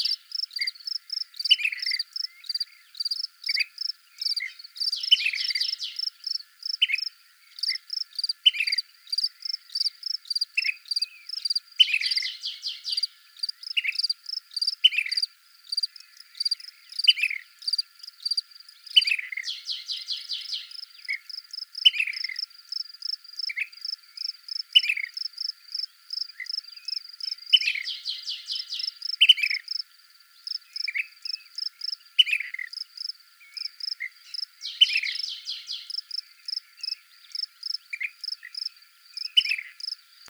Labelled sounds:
Ash-throated Flycatcher (Myiarchus cinerascens)
- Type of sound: dawn song